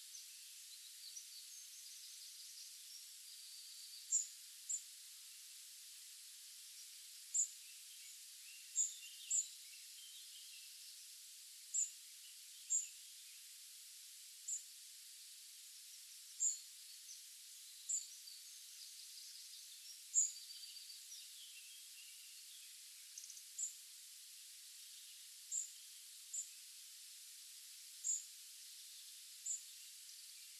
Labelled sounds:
Eurasian Wren (Troglodytes troglodytes)
- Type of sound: begging call